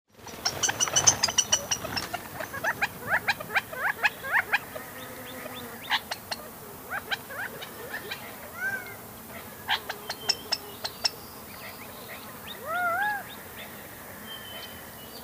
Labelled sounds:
Gambel's Quail (Callipepla gambelii)
- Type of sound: call, song
- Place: bird feeders on Foothills Road, Portal, Arizona, United States
- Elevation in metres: 1400
- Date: 2015-05-01 13:02
- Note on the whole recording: hidden in bushes near bird feeders, numerous Gambel's Quail present, not seen calling